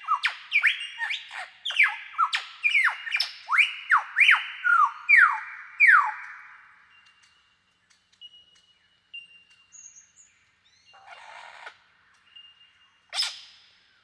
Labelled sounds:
Superb Lyrebird (Menura novaehollandiae)